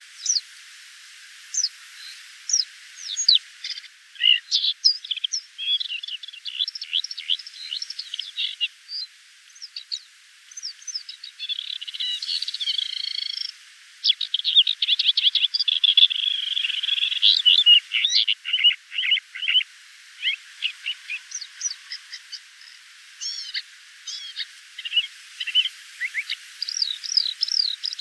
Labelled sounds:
Paddyfield Warbler (Acrocephalus agricola)
- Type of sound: song
- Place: Comuna Mihai Viteazu, Județul Constanța, Romania
- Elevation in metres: 0
- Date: 2014-05-06 15:00